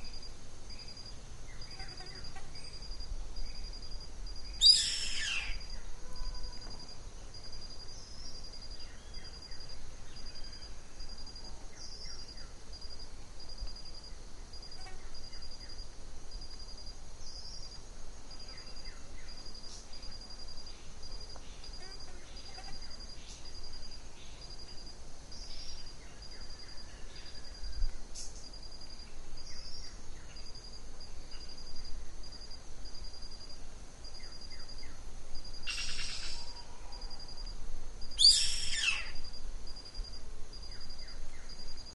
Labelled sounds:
Yellow-headed Caracara (Milvago chimachima)
- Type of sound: call